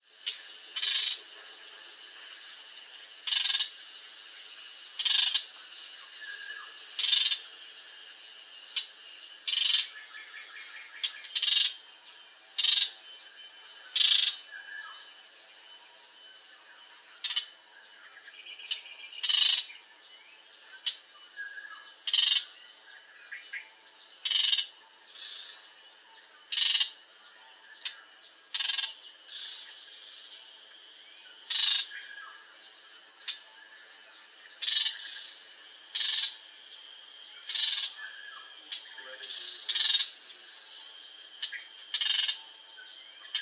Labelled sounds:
Oriental Reed Warbler (Acrocephalus orientalis)
- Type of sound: call
- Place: Singapore Kranji Marshes, Singapore
- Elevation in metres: 0
- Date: 2024-02-25 10:00